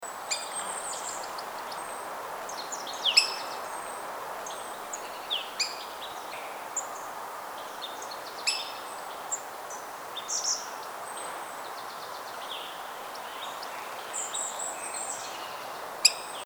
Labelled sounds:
Black-headed Grosbeak (Pheucticus melanocephalus)
- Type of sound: call
- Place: Parque Ejidal San Nicolás Totolapan, Distrito Federal, Mexico
- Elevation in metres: 2900
- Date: 2015-03-15 11:18